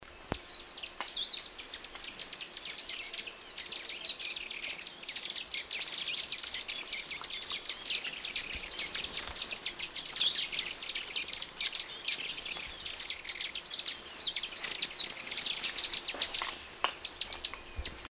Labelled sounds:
Golden-breasted Fulvetta (Lioparus chrysotis)
- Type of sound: call
- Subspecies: chrysotis
- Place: Yongkola, Bhutan
- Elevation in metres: 1600
- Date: 2012-11-17 11:30
- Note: A large group moving through roadside bamboo and understory vegetation